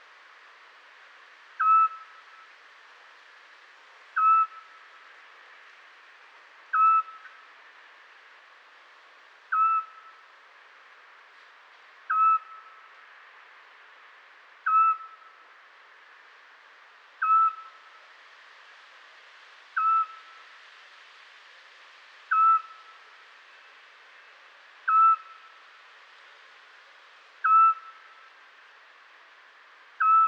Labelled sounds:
Eurasian Scops Owl (Otus scops)
- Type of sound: song